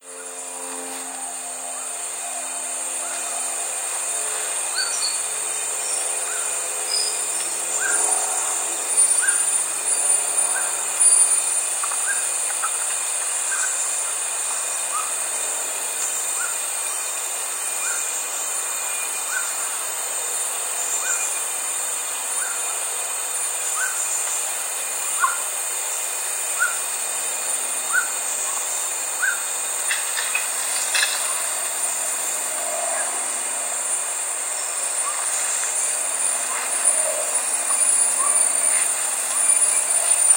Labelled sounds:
Chestnut-bellied Malkoha (Phaenicophaeus sumatranus)
- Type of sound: call
- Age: adult
- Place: Rifle Range Link (near Singapore), Singapore
- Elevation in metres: 50
- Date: 2021-11-18 15:16
- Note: Recording edited to remove cicada sounds, high pass filter, normalised to 3db 4 birds seen along trail moving through vegetation together and calling, at eye level, 3-5m from observer